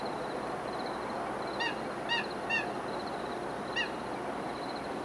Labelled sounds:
Eurasian Coot (Fulica atra)
- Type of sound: nocturnal flight call
- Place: Saint-Rambert-d'Albon, Drôme, Auvergne-Rhône-Alpes, France
- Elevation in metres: 160
- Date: 2020-04-27 01:30